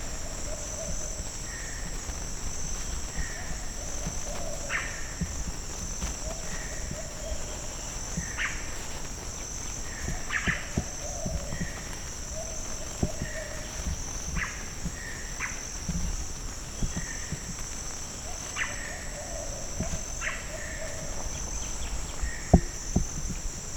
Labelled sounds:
Red-rumped Cacique (Cacicus haemorrhous)
- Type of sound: call
- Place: Silves, Amazonas, Brazil
- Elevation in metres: 40
- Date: 2016-07-03 08:00